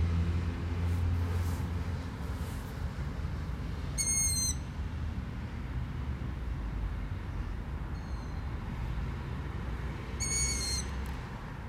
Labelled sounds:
Long-eared Owl (Asio otus)
- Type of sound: begging call